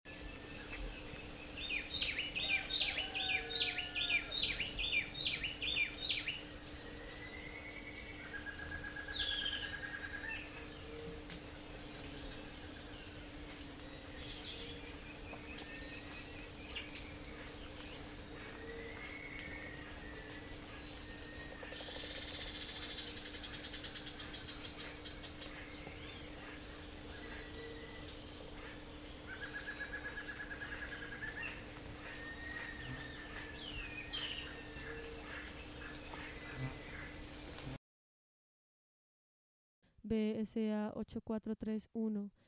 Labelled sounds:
White-breasted Wood Wren (Henicorhina leucosticta)
- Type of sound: song
- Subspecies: leucosticta
- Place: Vereda Los Bohíos, Hacienda Tintiná, Cuenca río Tapias, Guadual y borde de cañada, Colombia
- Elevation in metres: 830
- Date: 2002-03-04